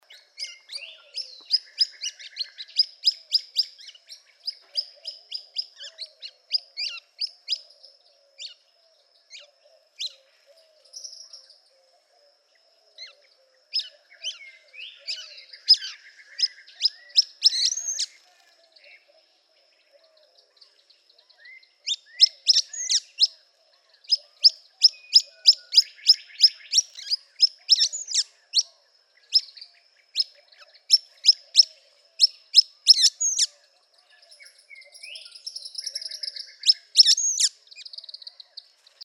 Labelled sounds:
Sulphur-bellied Flycatcher (Myiodynastes luteiventris)
- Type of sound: call
- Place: Parque La Colorada, Álamos, Sonora, Mexico
- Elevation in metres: 400
- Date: 2018-07-27 06:40
- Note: somewhat unusual call while preening on an exposed perch 10m up on a leafless limb, took off at the end